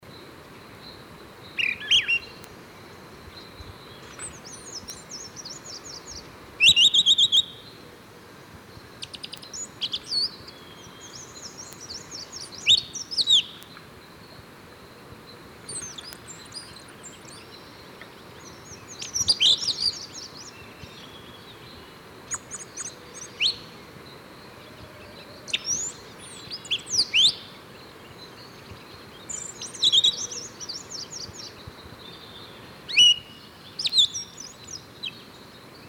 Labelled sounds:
Pale-eyed Thrush (Turdus leucops)
- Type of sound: song
- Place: Loja: Celica mts: E Alamor: Tierra Colorada, Ecuador
- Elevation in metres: 1650
- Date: 1991-02-11